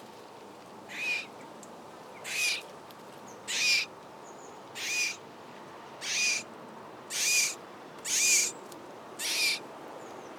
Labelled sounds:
Eurasian Bullfinch (Pyrrhula pyrrhula)
- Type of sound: begging call
- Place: Newcastle upon Tyne, Tyne and Wear, England, United Kingdom
- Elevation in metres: 90
- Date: 1998-09-20 12:00